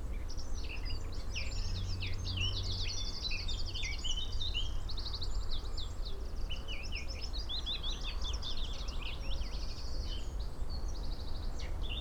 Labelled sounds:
Eurasian Blackcap (Sylvia atricapilla)
- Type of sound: song